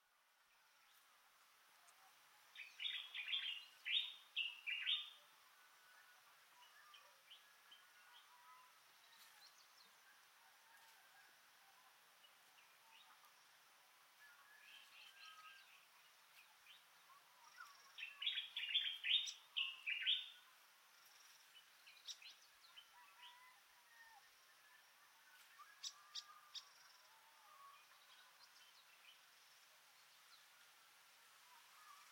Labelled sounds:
Common Bulbul (Pycnonotus barbatus)
- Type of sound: song
- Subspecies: inornatus
- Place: Campement Kangaba, Koulikoro, Mali
- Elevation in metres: 400
- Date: 2016-01-10 07:30